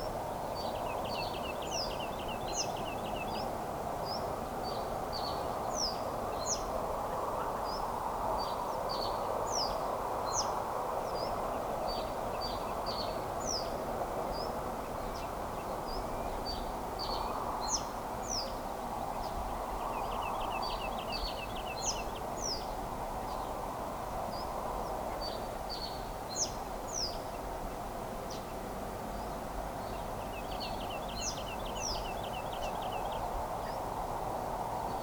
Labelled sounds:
Common Reed Bunting (Emberiza schoeniclus)
- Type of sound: song